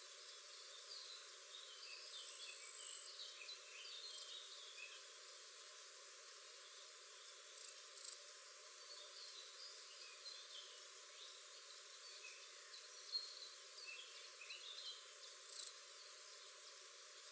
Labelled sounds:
Eurasian Blackcap (Sylvia atricapilla)
- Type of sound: song